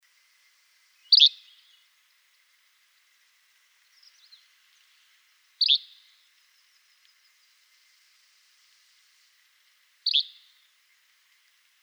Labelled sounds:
Yellow-bellied Flycatcher (Empidonax flaviventris)
- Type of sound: song
- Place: Parker Lake, near Fort Nelson, British Columbia, Canada
- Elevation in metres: 400
- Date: 2014-06-17 06:34
- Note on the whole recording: 2nd recording of this individual; singing from the top of a 15m larch; delayed (over 15 minutes) response to brief playback